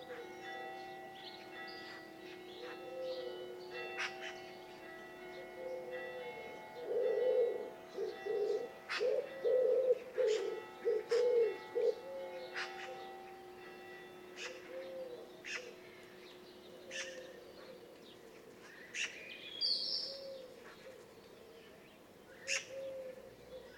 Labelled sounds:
Eurasian Magpie (Pica pica)
- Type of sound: call